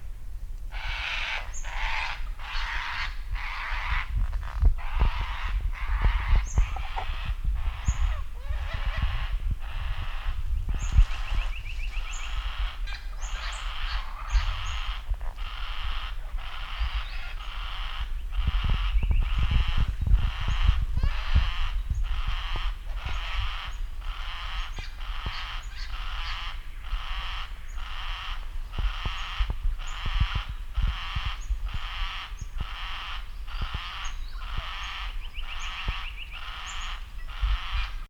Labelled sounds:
Yellow-tailed Black Cockatoo (Zanda funerea)
- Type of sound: call